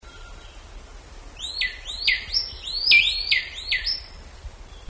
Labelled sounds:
Cinnamon-vented Piha (Lipaugus lanioides)
- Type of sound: song
- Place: Intervales State Park. Carmo road, Brazil
- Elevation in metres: 900
- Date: 1997-08-20 13:30